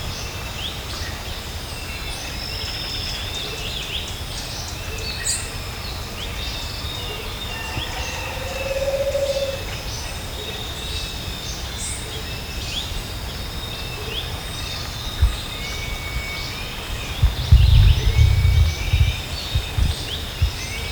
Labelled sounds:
Scaled Antpitta (Grallaria guatimalensis)
- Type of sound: call